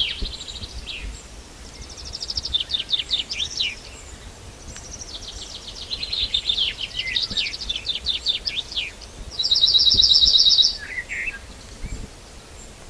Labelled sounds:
Cirl Bunting (Emberiza cirlus)
- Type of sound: song